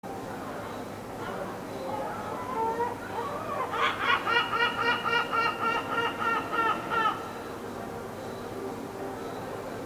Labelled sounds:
Yellow-legged Gull (Larus michahellis)
- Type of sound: call, song
- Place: Kiten, Primorsko, Burgas, Bulgaria
- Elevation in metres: 10
- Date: 2016-07-10 09:00